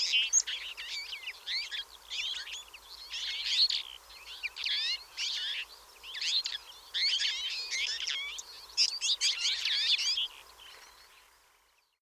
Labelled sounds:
Twite (Linaria flavirostris)
- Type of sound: song